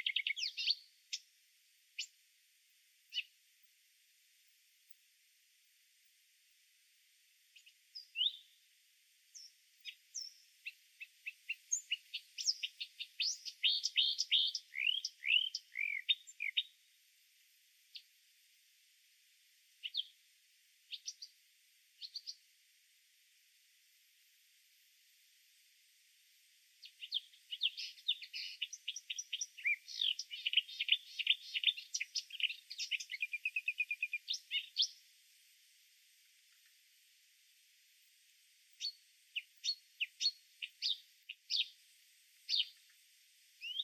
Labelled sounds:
Marsh Warbler (Acrocephalus palustris)
- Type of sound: song